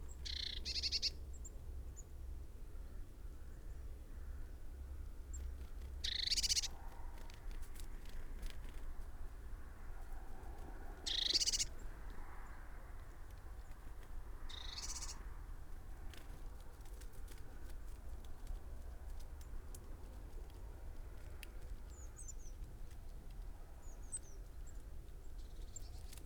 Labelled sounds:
Eurasian Blue Tit (Cyanistes caeruleus)